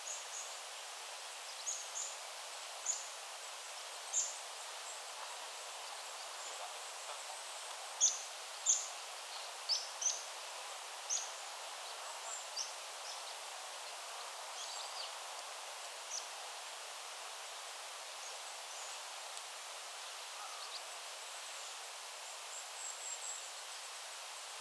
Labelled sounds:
Goldcrest (Regulus regulus)